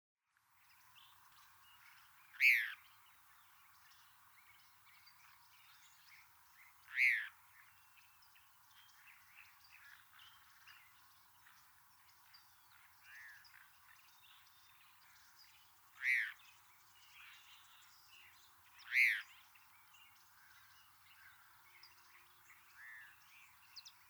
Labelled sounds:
Cassin's Kingbird (Tyrannus vociferans)
- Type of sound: call
- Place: Otay Lakes, San Diego Co., California, United States
- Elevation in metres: 140
- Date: 2013-01-31 09:02